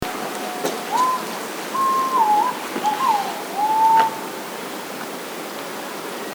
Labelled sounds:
Wedge-tailed Green Pigeon (Treron sphenurus)
- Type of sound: song
- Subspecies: sphenurus
- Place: Laojunshan NP, Yibin, Sichuan, China
- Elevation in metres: 1450
- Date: 2013-05-22 08:00
- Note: A good recording but unfortunately missing the first second or so